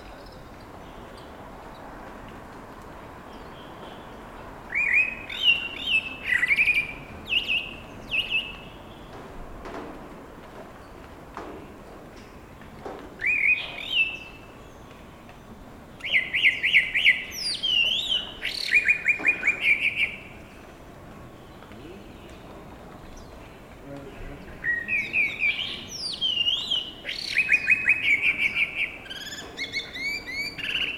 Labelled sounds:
Chinese Blackbird (Turdus mandarinus)
- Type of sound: song